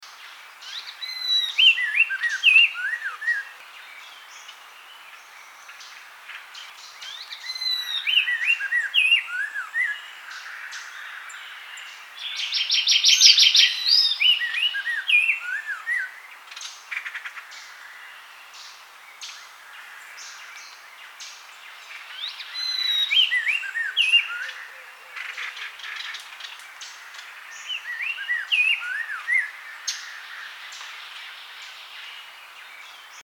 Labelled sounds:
African Hill Babbler (Sylvia abyssinica)
- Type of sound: song
- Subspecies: stierlingi
- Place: Vicongwa Camp area, Udzungwa NP, Iringa Region, Tanzania
- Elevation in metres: 1360
- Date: 2017-10-08 07:18